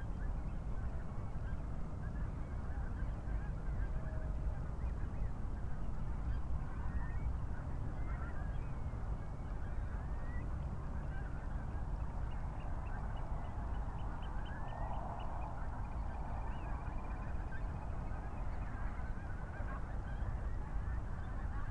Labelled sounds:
Pink-footed Goose (Anser brachyrhynchus)